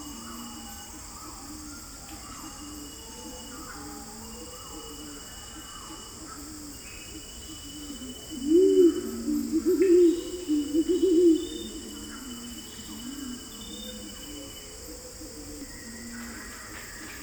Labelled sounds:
Zoe's Imperial Pigeon (Ducula zoeae)
- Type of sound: song